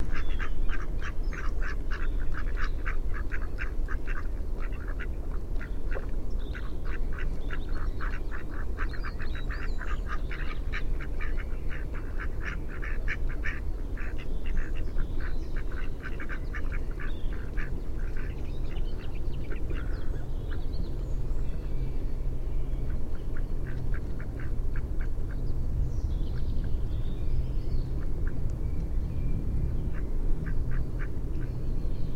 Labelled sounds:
Mallard (Anas platyrhynchos)
- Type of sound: call
- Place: Tyresta National Park, Sweden
- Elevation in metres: 5
- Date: 2012-04-01
- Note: Calls from 4 male Mallards, aware of my presence at roost on lakeside